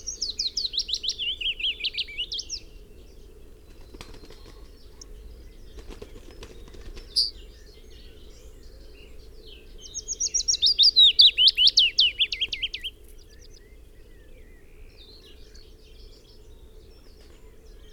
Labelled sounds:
Willow Warbler (Phylloscopus trochilus)
- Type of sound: song